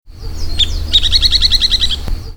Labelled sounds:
White-spotted Woodpecker (Veniliornis spilogaster)
- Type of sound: song
- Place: Santo Antonio do Pinhal, São Paulo State, Brazil
- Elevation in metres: 1
- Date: 2004-01-07